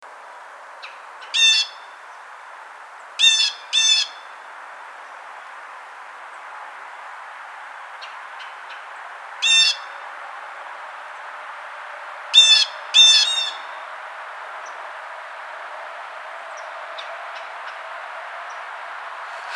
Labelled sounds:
Blue Jay (Cyanocitta cristata)
- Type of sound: call
- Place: Valley Forge National Historical Park, Montgomery County, Pennsylvania, United States
- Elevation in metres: 60
- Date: 2019-11-18 13:07